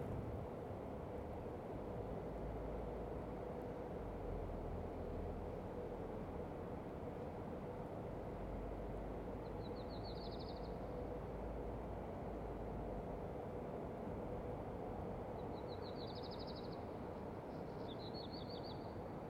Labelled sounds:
Black Redstart (Phoenicurus ochruros)
- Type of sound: song